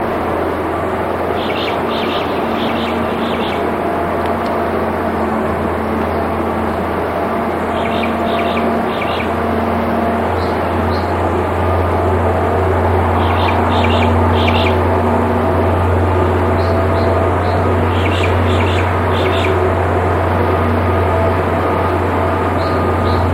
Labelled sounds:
Hooded Cuckooshrike (Coracina longicauda)
- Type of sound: song
- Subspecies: longicauda
- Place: Tembagapura, Freeport, Papua, Indonesia
- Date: 2002-04-17 07:15